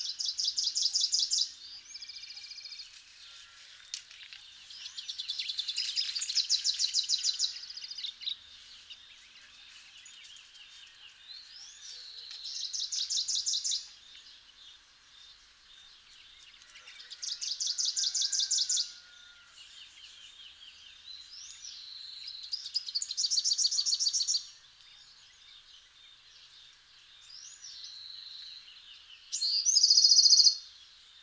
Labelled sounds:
Rufous-capped Warbler (Basileuterus rufifrons)
- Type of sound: song